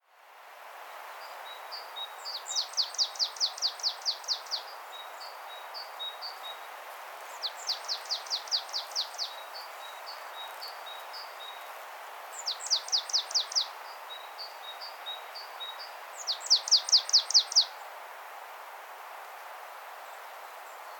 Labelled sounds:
Marsh Tit (Poecile palustris)
- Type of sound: song
- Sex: male
- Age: adult
- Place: Landsort, Nynäshamn Municipality, Stockholms län, Sweden
- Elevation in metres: 10
- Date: 2021-04-10 14:30